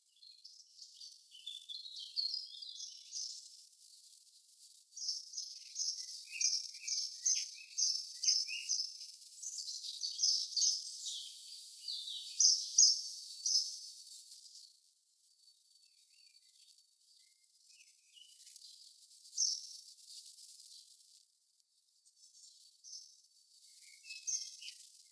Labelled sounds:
House Sparrow (Passer domesticus)
- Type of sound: call